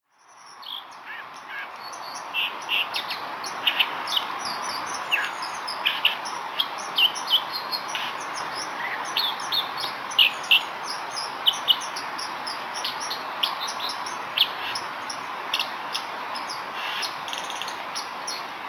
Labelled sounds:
White-throated Dipper (Cinclus cinclus)
- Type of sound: song
- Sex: male
- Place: Valdagno, Provincia di Vicenza, Veneto, Italy
- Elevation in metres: 240
- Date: 2018-12-17 14:00